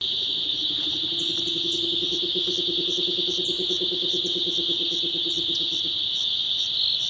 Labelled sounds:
Usambara Eagle-Owl (Bubo vosseleri)
- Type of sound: song
- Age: adult
- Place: Amani nature reserve, East Usambara, Tanga, Tanzania
- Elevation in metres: 900
- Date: 2022-11-14 11:16